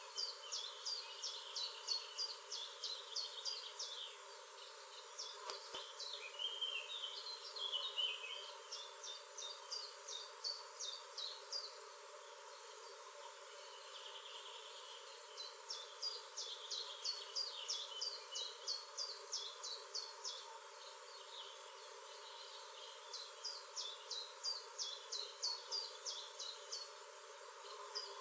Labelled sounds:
Common Chiffchaff (Phylloscopus collybita)
- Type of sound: song